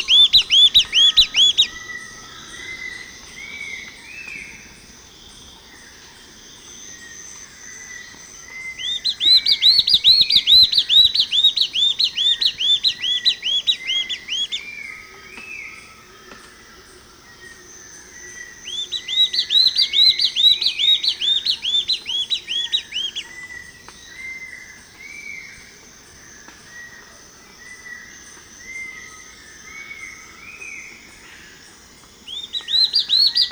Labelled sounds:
Spot-backed Antbird (Hylophylax naevius)
- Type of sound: song